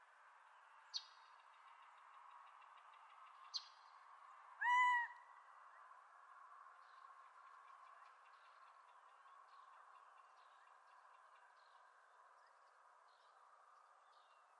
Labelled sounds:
Gambel's Quail (Callipepla gambelii)
- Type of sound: call